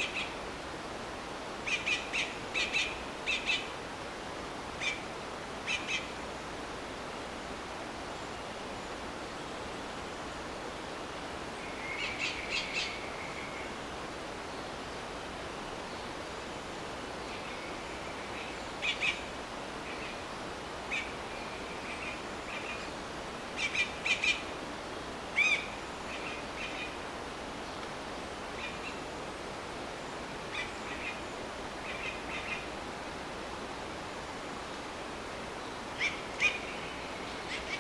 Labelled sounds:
Southern Mountain Cacique (Cacicus chrysonotus)